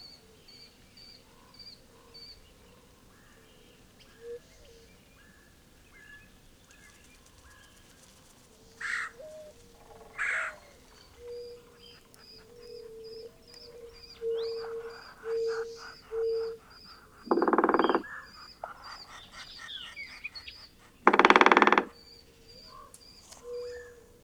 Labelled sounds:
Red-headed Woodpecker (Melanerpes erythrocephalus)